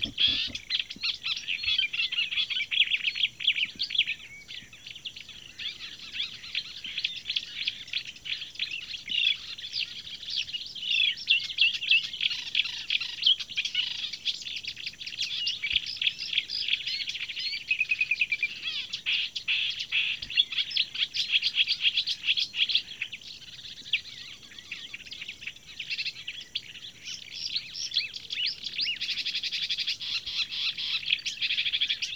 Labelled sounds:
Marsh Warbler (Acrocephalus palustris)
- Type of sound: song
- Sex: male
- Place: Dronninglund, Brønderslev Municipality, North Denmark Region, Denmark
- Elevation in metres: 10
- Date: 2021-07-17 03:00
- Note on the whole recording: 4 Marsh Warblers singing in proximity